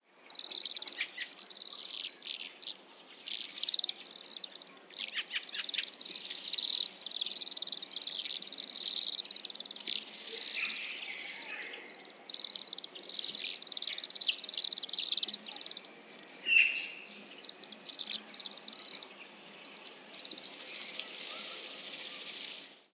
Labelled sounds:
Bohemian Waxwing (Bombycilla garrulus)
- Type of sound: call
- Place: Umeå stad, Västerbottens län, Sweden
- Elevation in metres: 10
- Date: 2021-12-13 09:00